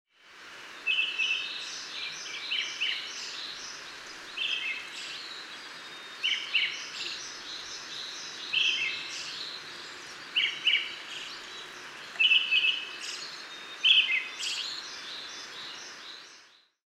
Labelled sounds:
Brown-headed Thrush (Turdus chrysolaus)
- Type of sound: song
- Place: Oketo Lake forest, Hokkaido, Japan
- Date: 2015-06-02 4:30